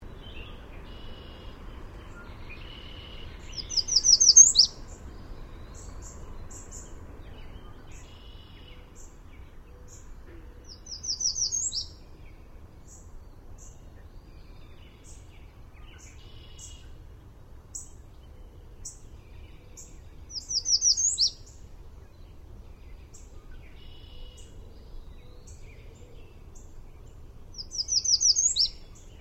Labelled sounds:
American Redstart (Setophaga ruticilla)
- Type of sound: song
- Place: Flat Iron Lake Preserve, Oakfield, Kent County, Michigan, United States
- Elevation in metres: 250
- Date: 2012-06-04 07:19
- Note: Second-year male